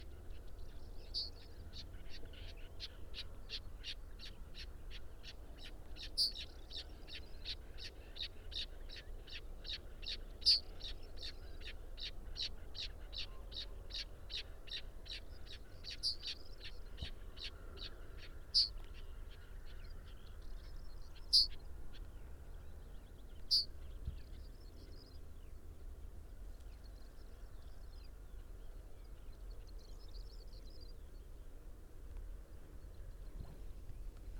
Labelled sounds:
Red-legged Partridge (Alectoris rufa)
- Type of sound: call
- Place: Ryedale District, (near West Lutton), North Yorkshire, England, United Kingdom
- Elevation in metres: 90
- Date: 2019-04-03 08:39